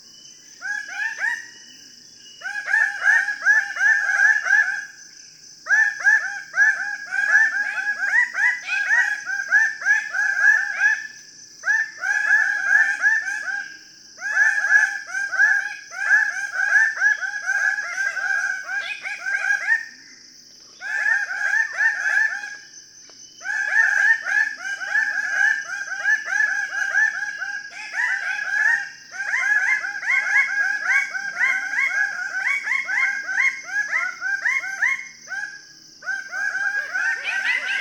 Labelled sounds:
Red Bird-of-paradise (Paradisaea rubra)
- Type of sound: song